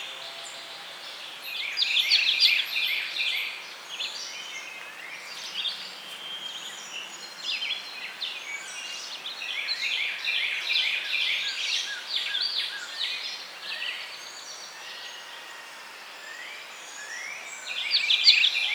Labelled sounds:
Mourning Warbler (Geothlypis philadelphia)
- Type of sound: song